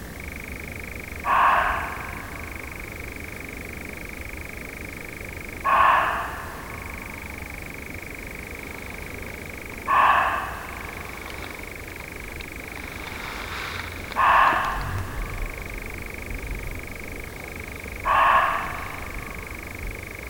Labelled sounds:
European Nightjar (Caprimulgus europaeus)
- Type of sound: song